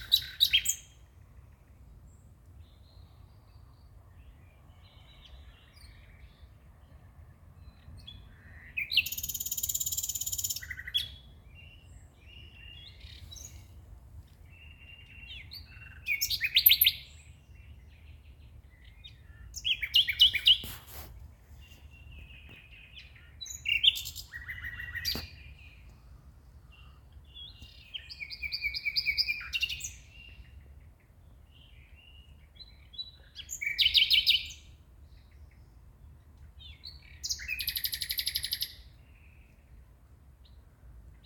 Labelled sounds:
Common Nightingale (Luscinia megarhynchos)
- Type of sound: song